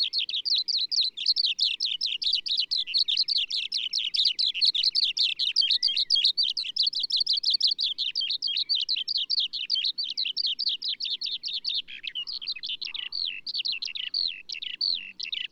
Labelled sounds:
Eurasian Skylark (Alauda arvensis)
- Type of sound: song